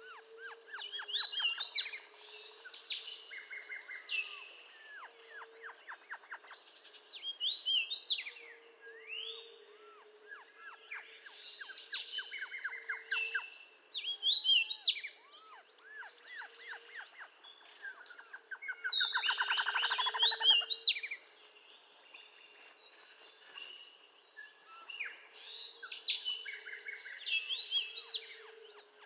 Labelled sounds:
Citreoline Trogon (Trogon citreolus)
- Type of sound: song